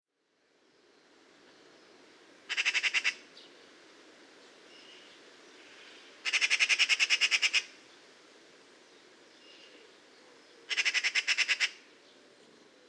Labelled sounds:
Eurasian Magpie (Pica pica)
- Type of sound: call
- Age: juvenile
- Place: Källedalen, Fröstorp, Tibro, Västergötland, Sweden
- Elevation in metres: 140
- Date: 2018-07-14 05:07